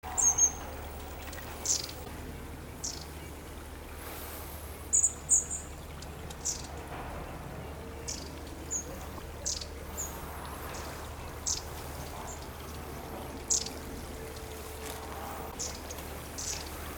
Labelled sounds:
Long-tailed Tit (Aegithalos caudatus)
- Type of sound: call, autumnal
- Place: Cheboksary, gorod Cheboksary, Chuvashia, Russian Federation
- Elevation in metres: 80
- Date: 2013-10-20 10:30